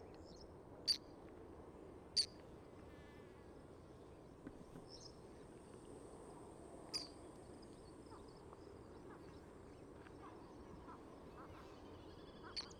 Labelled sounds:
Whiskered Tern (Chlidonias hybrida)
- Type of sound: begging call, flight call
- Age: juvenile
- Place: Al Aridhah, Al Aridah, Jazan Province, Saudi Arabia
- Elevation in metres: 160
- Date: 2024-02-25 13:30